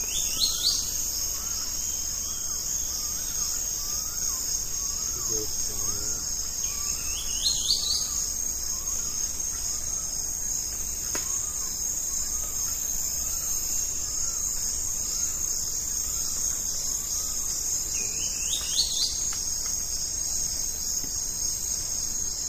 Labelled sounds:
Wedge-billed Woodcreeper (Glyphorynchus spirurus)
- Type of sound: song